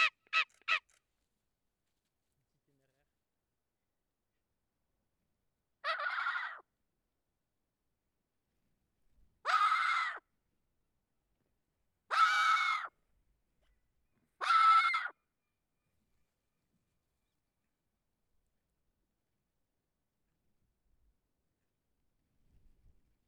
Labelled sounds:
Brown Skua (Stercorarius antarcticus)